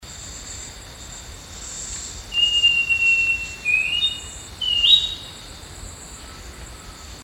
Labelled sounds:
Brown-winged Schiffornis (Schiffornis turdina)
- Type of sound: song
- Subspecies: amazonum
- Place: Orellana: 'Maxus' road km 37 (27 km SSE Pompeya), Ecuador
- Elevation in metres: 250
- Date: 1994-07-14 07:10